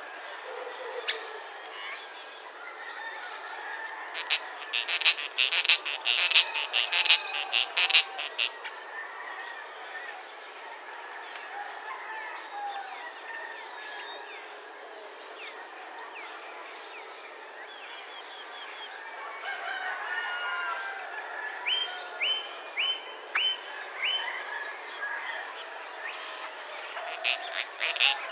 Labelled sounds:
Masked Tityra (Tityra semifasciata)